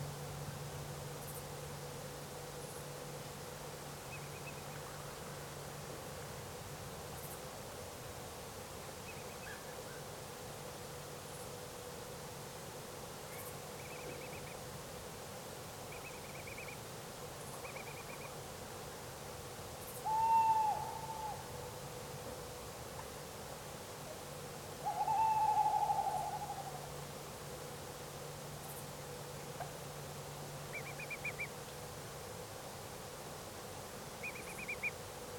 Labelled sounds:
Eurasian Whimbrel (Numenius phaeopus)
- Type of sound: nocturnal flight call
- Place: Rochefort, Namur, Wallonie, Belgium
- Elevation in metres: 240
- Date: 2023-08-08 02:38